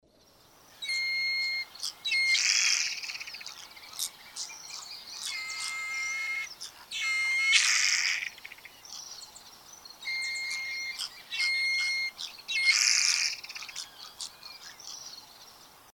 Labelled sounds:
Whistling Heron (Syrigma sibilatrix)
- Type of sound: call
- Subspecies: sibilatrix
- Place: Estancia El Potrero, Gualeguaychu_Entre Rios, Argentina
- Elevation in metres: 22
- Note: A coupled, perched, in display